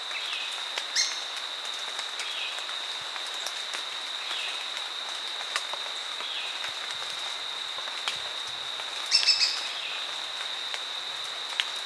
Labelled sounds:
White-throated Spadebill (Platyrinchus mystaceus)
- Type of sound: song